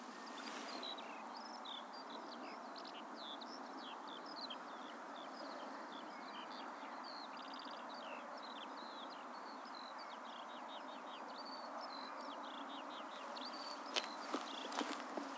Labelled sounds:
Eurasian Skylark (Alauda arvensis)
- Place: Maastricht, Maastricht, Limburg, Netherlands
- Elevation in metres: 60
- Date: 2023-04-17 12:00